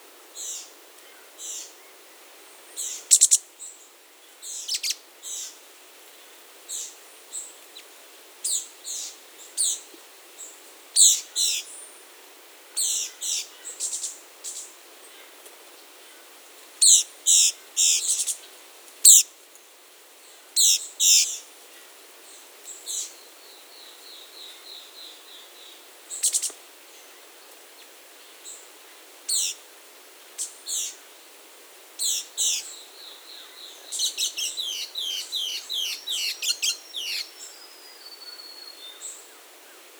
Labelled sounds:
Star-throated Antwren (Rhopias gularis)
- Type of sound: call, song
- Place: Estrada da Graciosa, Paraná state, Brazil
- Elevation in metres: 850
- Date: 2023-08-01 17:30
- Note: Vários chamados diferentes. Agitação durante o crepúsculo. Espécies congêneres podem ser ouvidas ao fundo